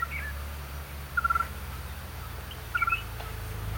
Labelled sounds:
Red-fronted Tinkerbird (Pogoniulus pusillus)
- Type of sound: call
- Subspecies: affinis
- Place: Kongelai Escarpment, Kenya
- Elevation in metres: 1900
- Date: 2023-04-11 09:00